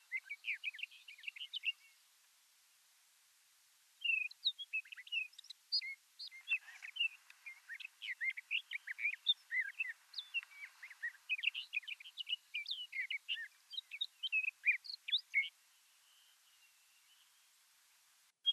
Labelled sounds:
Sage Thrasher (Oreoscoptes montanus)
- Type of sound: song